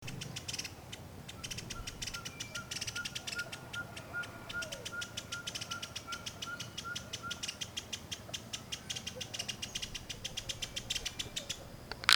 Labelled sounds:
Wedge-tailed Sabrewing (Pampa pampa)
- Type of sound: alarm call
- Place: Montaña de Agalta, Sector El Murmullo-Las Delicias, Departamento de Olancho, Honduras
- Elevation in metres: 1600
- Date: 2018-02-25 15:00